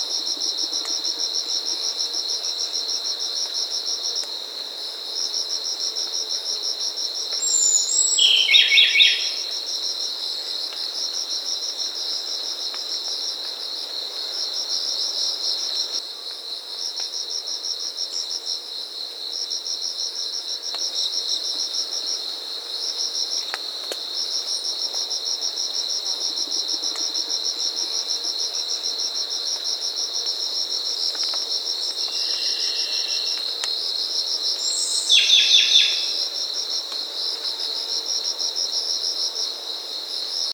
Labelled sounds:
Okinawa Robin (Larvivora namiyei)
- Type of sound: song